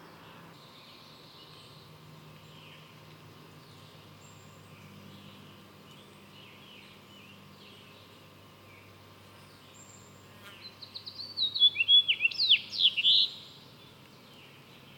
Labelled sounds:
House Finch (Haemorhous mexicanus)
- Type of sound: song